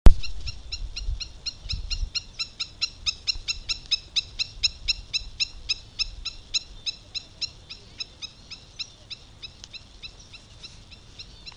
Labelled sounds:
Black-necked Stilt (Himantopus mexicanus)
- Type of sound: flight call
- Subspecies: mexicanus
- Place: Padre Diego, Jiménez, Lara, Venezuela
- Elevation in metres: 750
- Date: 2017-06-04 08:39
- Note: Laguna